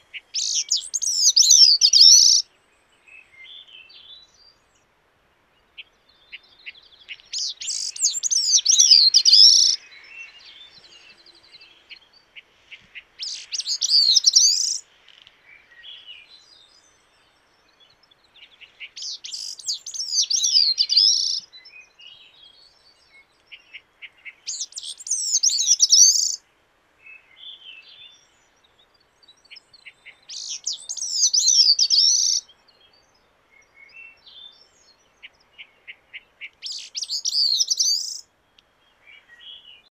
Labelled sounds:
Bicknell's Thrush (Catharus bicknelli)
- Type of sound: song